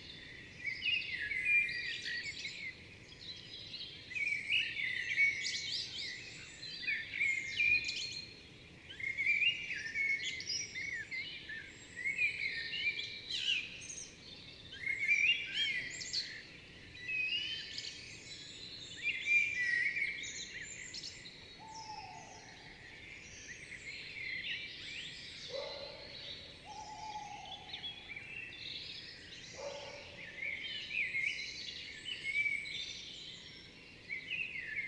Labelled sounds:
Common Blackbird (Turdus merula)
- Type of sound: song